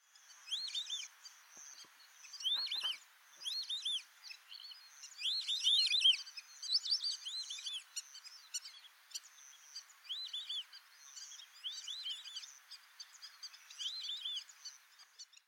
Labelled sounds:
White-faced Whistling Duck (Dendrocygna viduata)
- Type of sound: flight call
- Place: Technopôle, Dakar, Senegal
- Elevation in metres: 0
- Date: 2016-08-06 09:00
- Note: Two small groups (ca. 5 each) flying past